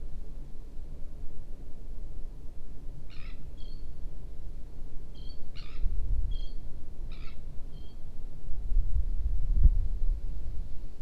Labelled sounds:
Sandwich Tern (Thalasseus sandvicensis)
- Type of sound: nocturnal flight call
- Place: Minnertsga, Waadhoeke, Friesland, Netherlands
- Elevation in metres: 0
- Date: 2023-07-25 04:00